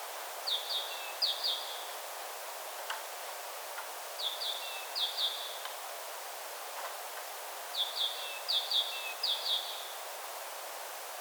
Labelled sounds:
Great Tit (Parus major)
- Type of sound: song
- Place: Baikal Ringing Station, Tankhoy, Irkutsk, Russian Federation
- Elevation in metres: 440
- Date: 2018-05-15 09:41